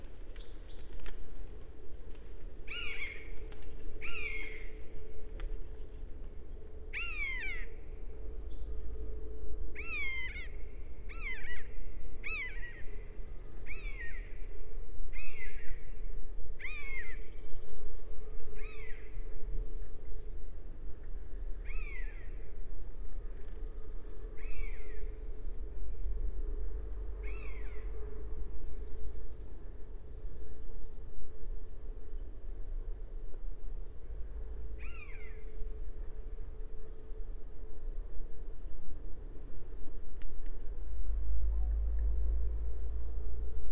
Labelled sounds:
Common Buzzard (Buteo buteo)
- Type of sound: call, flight call
- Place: Ryedale District (near West Lutton), North Yorkshire, England, United Kingdom
- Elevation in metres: 100
- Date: 2016-12-27 08:22